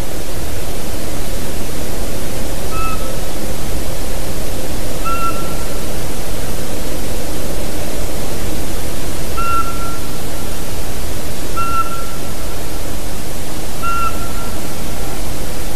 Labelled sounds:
Eurasian Pygmy Owl (Glaucidium passerinum)